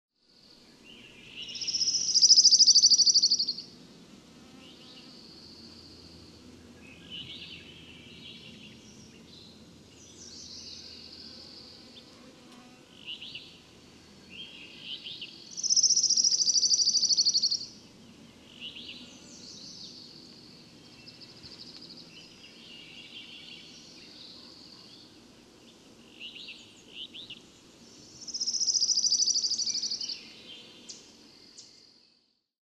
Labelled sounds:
Orange-crowned Warbler (Leiothlypis celata)
- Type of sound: song
- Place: Creamers Field, Fairbanks, Fairbanks North Star, Alaska, United States
- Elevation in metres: 140
- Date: 2016-06-09 09:30